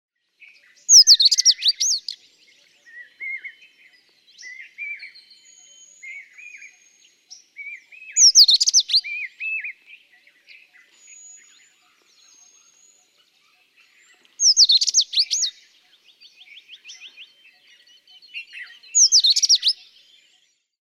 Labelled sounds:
Indian Robin (Copsychus fulicatus)
- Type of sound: song
- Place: Mysore-Ooty Rooad, The Nilgiris County, Tamil Nadu, India
- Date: 2017-04-18 8:00